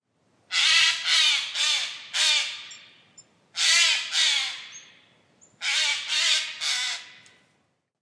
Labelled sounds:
Eurasian Jay (Garrulus glandarius)
- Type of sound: call
- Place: Stor-Bränntjärnmyran, Vindeln Municipality, Västerbottens län, Sweden
- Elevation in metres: 220
- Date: 2021-10-11 10:00